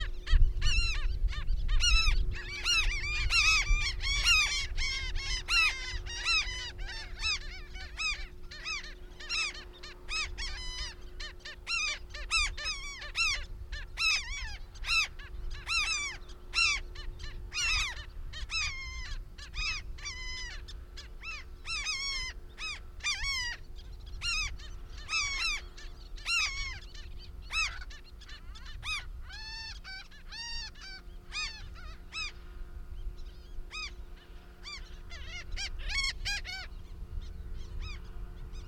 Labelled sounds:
Large-billed Tern (Phaetusa simplex)
- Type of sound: alarm call
- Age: adult
- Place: Bancos del caraballo, Argentina
- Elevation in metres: 0
- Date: 2020-12-27 06:30
- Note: se registraron esta vocalizaciones al ingresar dentro de la colonia reproductiva